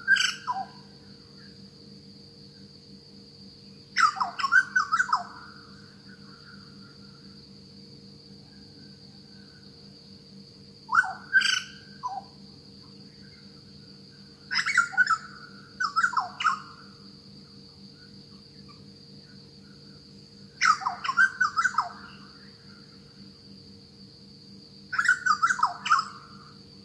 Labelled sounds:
Silver-backed Butcherbird (Cracticus argenteus)
- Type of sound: dawn song